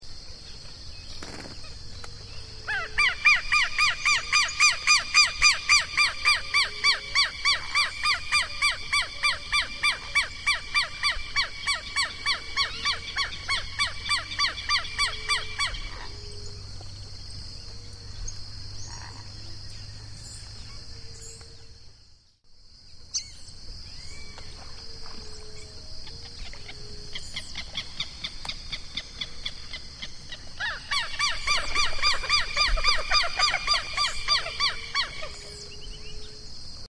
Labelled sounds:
Southern Lapwing (Vanellus chilensis)
- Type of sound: call
- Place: Reserva Ecológica de Guapi Açu (REGUA), RJ, Brazil
- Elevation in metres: 30
- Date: 2011-12-03 08:23
- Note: A few samples of loud 'long calls' of an individual on a grassy plot in the wetlands. Recorded from footpaths that encircle the wetlands on the main lodge grounds